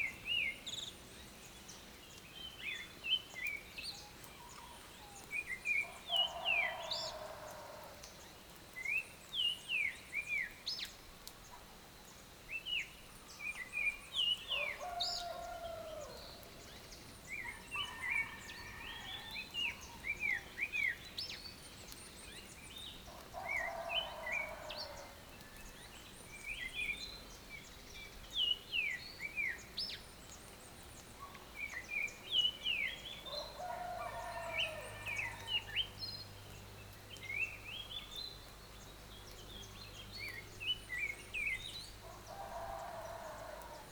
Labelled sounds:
Great Thrush (Turdus fuscater)
- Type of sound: song